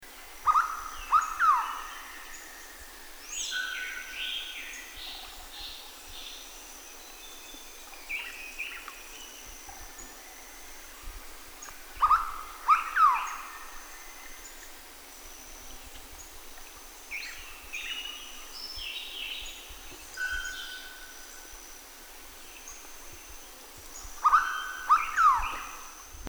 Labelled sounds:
Hooded Berryeater (Carpornis cucullata)
- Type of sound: song
- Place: São Paulo/SP Serra do Mar State Park (Curucutu), Brazil
- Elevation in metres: 800
- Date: 2017-10-06 17:00
- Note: Serra do Mar State Park (Curucutu)